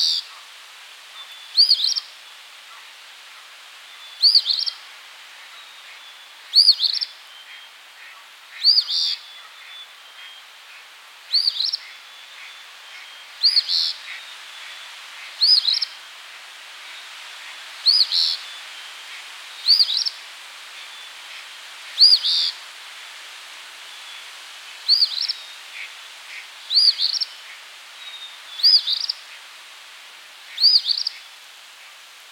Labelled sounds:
Eastern Phoebe (Sayornis phoebe)
- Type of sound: song